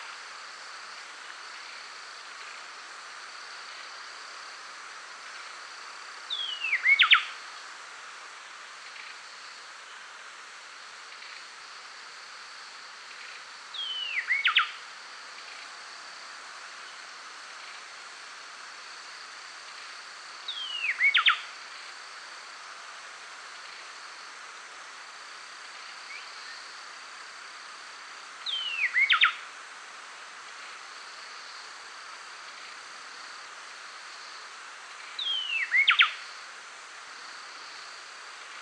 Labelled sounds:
Moustached Wren (Pheugopedius genibarbis)